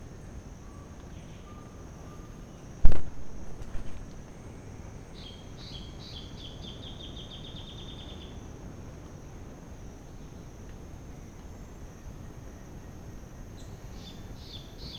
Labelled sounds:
Striated Antbird (Drymophila devillei)
- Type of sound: song
- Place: Peru